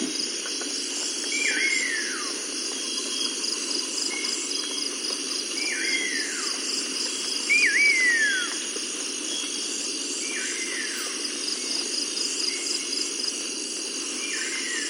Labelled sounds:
Great Eared Nightjar (Lyncornis macrotis)
- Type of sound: song
- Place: Linggi, Simeulue, Indonesia
- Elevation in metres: 50
- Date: 2019-07-12 04:30